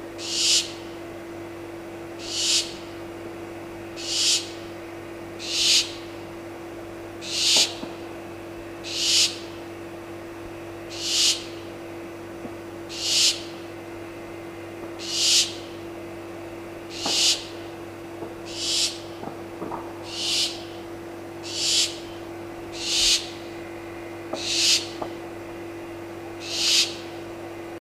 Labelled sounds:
American Barn Owl (Tyto furcata)
- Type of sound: song